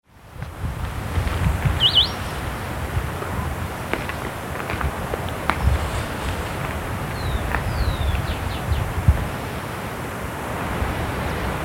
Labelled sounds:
Andean Tinamou (Nothoprocta pentlandii)
- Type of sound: song
- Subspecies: ambigua
- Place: Loja: Carretera Nueva Fátima - Portachuelo (Sozoranga - Loja), Ecuador
- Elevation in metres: 1600
- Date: 2000-04-28 17:30